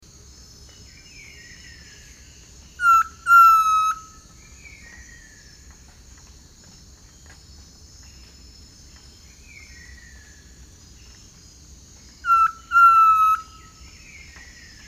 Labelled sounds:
Ochre-striped Antpitta (Grallaria dignissima)
- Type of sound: song
- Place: Yasuní Research Station, Parque Nacional Yasuní, Orellana, Ecuador
- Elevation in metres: 250
- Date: 2010-08-23 06:25
- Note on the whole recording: different individual than XC61336